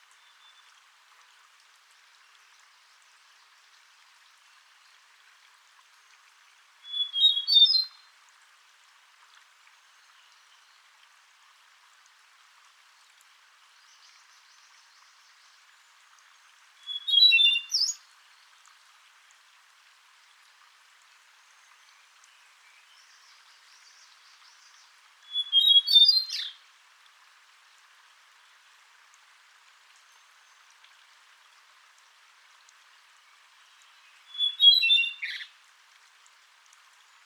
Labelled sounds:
White-tailed Robin (Myiomela leucura)
- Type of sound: song